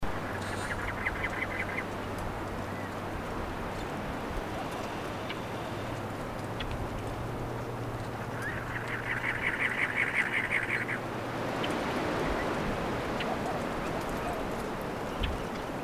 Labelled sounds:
Cactus Wren (Campylorhynchus brunneicapillus)
- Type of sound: call, song
- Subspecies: anthonyi
- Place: Punta Estrella, Baja California, Mexico
- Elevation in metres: 100
- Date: 2008-05-08
- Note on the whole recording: moderate wind; For the separation of anthonyi from couesi, see Rea, Amadeo. 1983. Once a River. Univ. of Arizona Press at p. 206 (a division that fits with a major biogeographic divide), and for Cactus Wren subspecies in the southwest in general, see Rea and Weaver 1990. The Taxonomy, Distribution, and Status of Coastal California Cactus Wrens. Western Birds 21(3): 81-126. These are used by, for instance, Unitt, Phillip. 2004. San Diego Bird Atlas at p. 413, and that Allan Phillips came to accept anthonyi (Monson and Phillips 1981. Annotated Checklist of the Birds of Arizona, 2nd ed. Univ. of Arizona Press at p. 128)